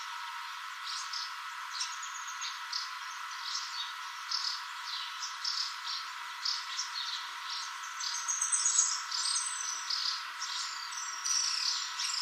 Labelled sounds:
Little Swift (Apus affinis)
- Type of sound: flight call